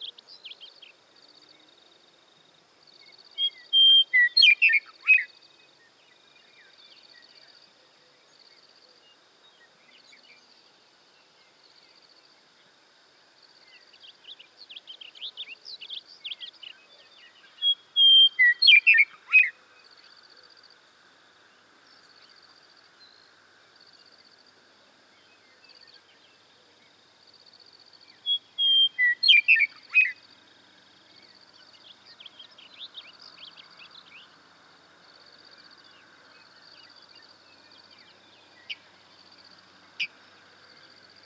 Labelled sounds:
Western Meadowlark (Sturnella neglecta)